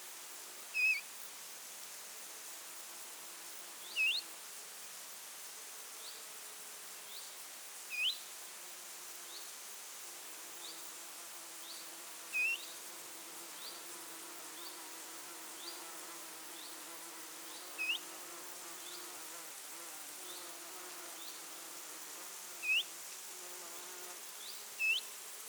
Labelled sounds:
Willow Warbler (Phylloscopus trochilus)
- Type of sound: call